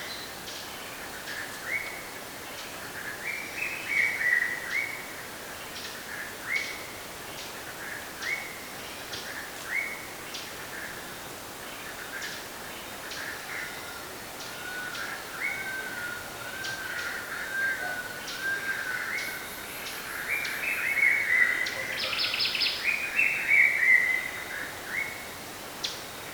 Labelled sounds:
Barred Long-tailed Cuckoo (Cercococcyx montanus)
- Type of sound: song